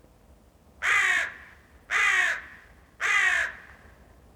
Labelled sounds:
Hooded Crow (Corvus cornix)
- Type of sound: nocturnal flight call
- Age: adult
- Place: Ringsted, Ringsted Municipality, Region Zealand, Denmark
- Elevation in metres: 30
- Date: 2023-04-02 20:50